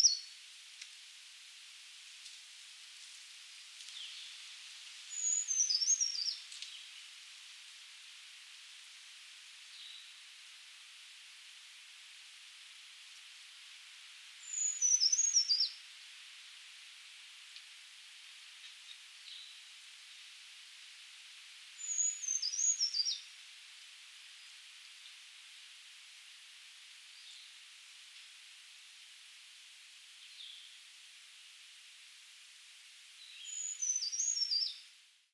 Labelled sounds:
Brown Creeper (Certhia americana)
- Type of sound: song